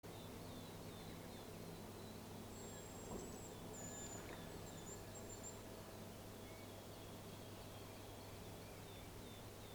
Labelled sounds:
Hazel Grouse (Tetrastes bonasia)
- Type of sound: song
- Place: Surgutsky District, Khanty-Mansiyskiy avtonomnyy okrug, Russian Federation
- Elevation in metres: 60
- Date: 2018-05-28 22:00